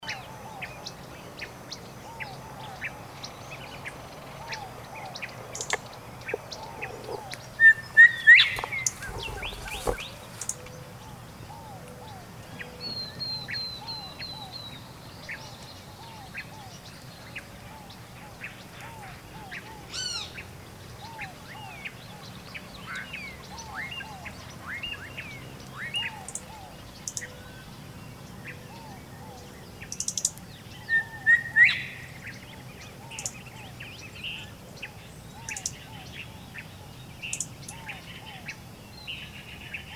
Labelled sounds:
Banded Wren (Thryophilus pleurostictus)
- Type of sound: call, song
- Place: La Paz Department, Honduras
- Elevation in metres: 600
- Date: 2020-08-31 07:00